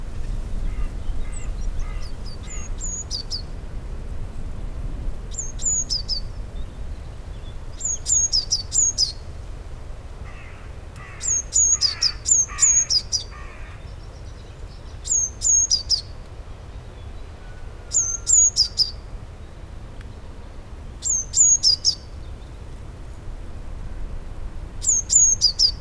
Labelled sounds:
Eurasian Blue Tit (Cyanistes caeruleus)
- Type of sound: call
- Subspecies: obscurus
- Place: Ryedale District (near Helperthorpe), North Yorkshire, England, United Kingdom
- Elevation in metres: 80
- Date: 2019-01-26 08:00